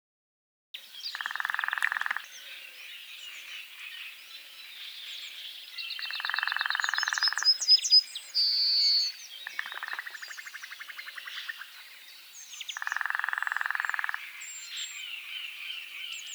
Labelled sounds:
Lesser Spotted Woodpecker (Dryobates minor)
- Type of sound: drumming
- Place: Teerofenbrücke, Uckermark (near Schwedt/Unteres Odertal), Gryfino County, Brandenburg, Germany
- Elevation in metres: 0
- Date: 2019-05-26 06:47